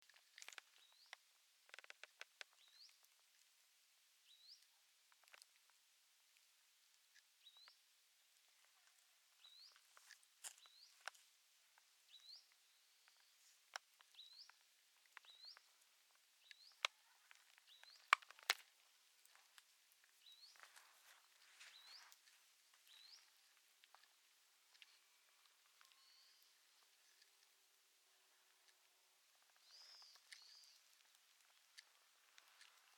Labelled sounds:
Hutton's Vireo (Vireo huttoni)
- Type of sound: call, song
- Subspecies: stephensi
- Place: Madera Canyon, Santa Cruz County, Arizona, United States
- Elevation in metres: 1700
- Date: 2016-07-03 16:00
- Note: Recorded near trailhead parking area. Recording filtered for clarity